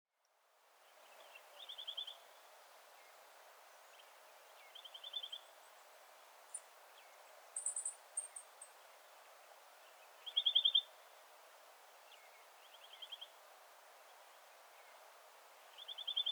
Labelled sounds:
Long-tailed Minivet (Pericrocotus ethologus)
- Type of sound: song
- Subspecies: ethologus
- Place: Heilongtan Park, Lijiang, Yunnan, China
- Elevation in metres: 2400
- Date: 2021-07-10 16:30